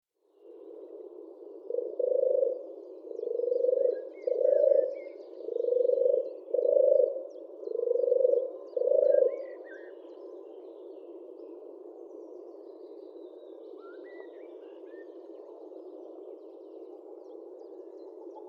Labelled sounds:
European Turtle Dove (Streptopelia turtur)
- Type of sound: song
- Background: Fitis)
- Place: Waharday, Luxembourg, Belgium
- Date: 2007-05-13 07:35